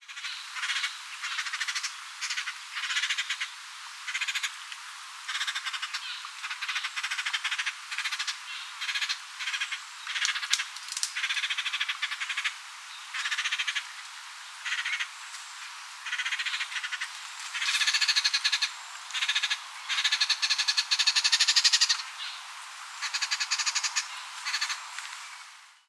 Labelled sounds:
Austral Blackbird (Curaeus curaeus)
- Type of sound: begging call
- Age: juvenile
- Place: Cementerio Aculeo, Maipo, Región Metropolitana, Chile
- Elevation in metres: 380
- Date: 2016-12-16 12:00
- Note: I recorded these calls from a juvenal asking for food. An interesting behaviour observed with this situation, because meanwhile an adult feed it, other members of flock maintained singing songs and calls perched a few meters over them